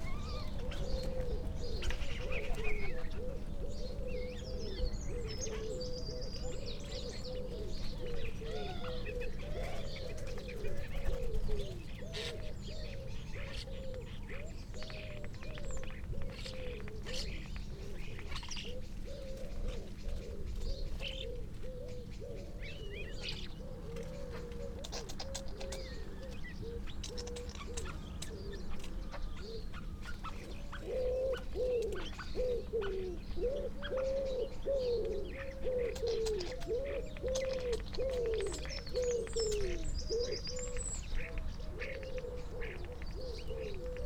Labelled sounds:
Common Starling (Sturnus vulgaris)